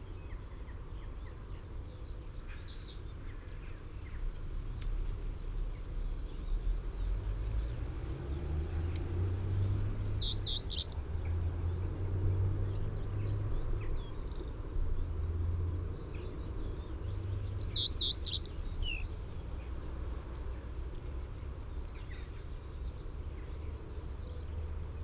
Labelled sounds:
Common Reed Bunting (Emberiza schoeniclus)
- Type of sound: song